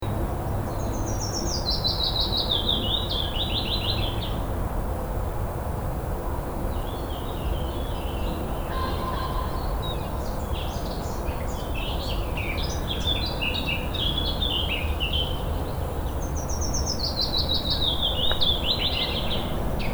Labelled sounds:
Willow Warbler (Phylloscopus trochilus)
- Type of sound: song
- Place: Elsenburgerbos, Rijswijk, ZH, Netherlands
- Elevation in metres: 0
- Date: 2010-04-25 11:30